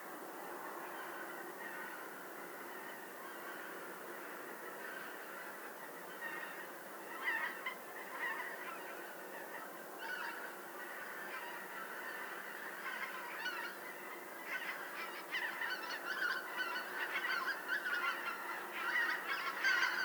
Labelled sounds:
Greater White-fronted Goose (Anser albifrons)
- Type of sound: call, nocturnal flight call
- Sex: female, male
- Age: adult, uncertain
- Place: Ida Gerhard, Netherlands
- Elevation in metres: 10
- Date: 2022-03-22 02:21
- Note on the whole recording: HUGE flock of Greater Whites leaving the country to their breeding grounds